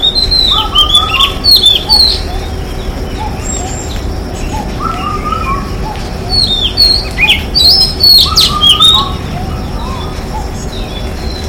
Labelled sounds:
Common Cuckoo (Cuculus canorus)
- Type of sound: song
- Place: Hong Kong, China
- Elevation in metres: 200
- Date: 2020-05-21 06:30